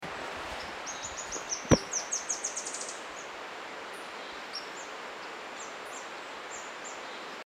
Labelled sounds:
Ash-winged Antwren (Euchrepomis spodioptila)
- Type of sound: song
- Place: Mucajaí, State of Roraima, Brazil
- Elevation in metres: 950
- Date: 2019-02-17 07:00